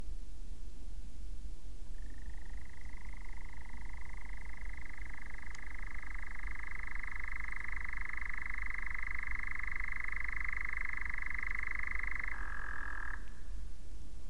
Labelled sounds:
European Nightjar (Caprimulgus europaeus)
- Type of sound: song, Wing clap
- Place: Bishops Wood, near Chipnall, Shropshire/Staffordshire, England, United Kingdom
- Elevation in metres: 140
- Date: 2022-05-20 03:00